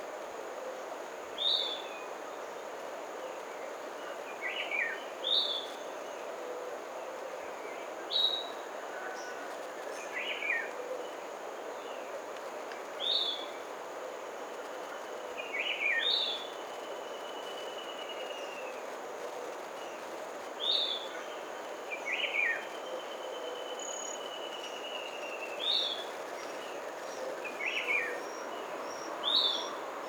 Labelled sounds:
Piratic Flycatcher (Legatus leucophaius)
- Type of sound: song